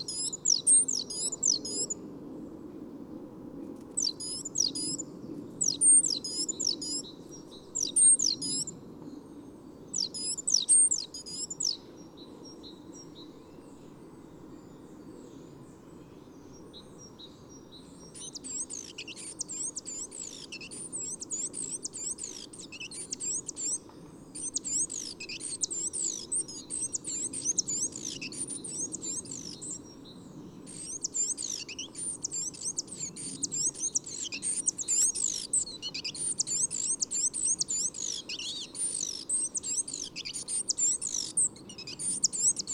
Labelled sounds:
Great Tit (Parus major)